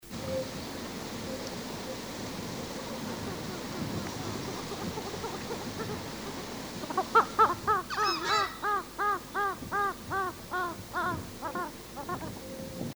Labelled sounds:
Red-fronted Coot (Fulica rufifrons)
- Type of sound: call
- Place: Buenos Aires: Gral Lavalle, Argentina
- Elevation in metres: 1
- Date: 1984-02-25